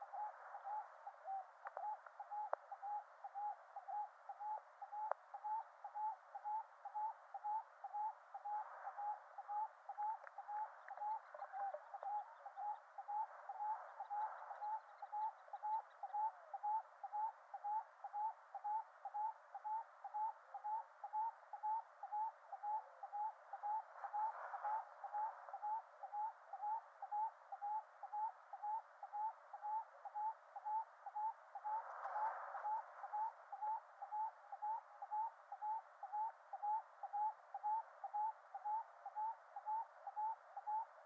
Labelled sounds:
Grey-breasted Seedsnipe (Thinocorus orbignyianus)
- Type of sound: call
- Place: Near Cajas, Jujuy, Argentina
- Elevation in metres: 4200
- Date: 2015-11-12 09:30
- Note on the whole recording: Muy común en la zona